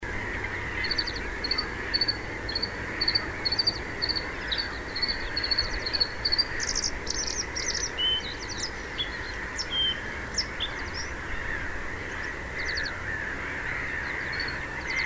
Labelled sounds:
Bluethroat (Luscinia svecica)
- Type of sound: song
- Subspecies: cyanecula
- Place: Modlin - Estuary of Narew and Wkra Rivers, Poland
- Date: 2010-03-28 08:00
- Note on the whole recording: day type of song - with long stanzas - much longer than periods of silence between the stanzas - I think so